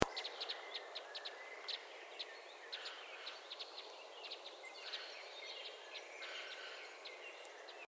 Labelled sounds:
Red Crossbill (Loxia curvirostra)
- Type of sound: flight call
- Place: Naturpark Stromberg-Heuchelberg, Baden-Württemberg, Germany
- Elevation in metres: 400
- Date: 2014-03-29 18:00
- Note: Type D. Two birds in flight (same as XC171619)